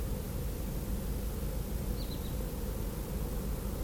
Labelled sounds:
Wood Sandpiper (Tringa glareola)
- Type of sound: flight call, nocturnal flight call
- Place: Grenen, Skagen, Frederikshavn Municipality, North Denmark Region, Denmark
- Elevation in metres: 0
- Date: 2018-05-09 01:26